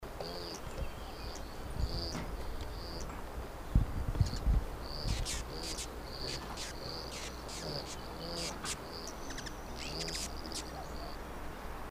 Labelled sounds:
Black-chinned Hummingbird (Archilochus alexandri)
- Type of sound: call
- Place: Portal, Arizona, United States
- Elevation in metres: 1400
- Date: 2013-04-14 11:13
- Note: long set of shuttle displays, no dive display; a number of "T" calls (see BNA citation) in the second part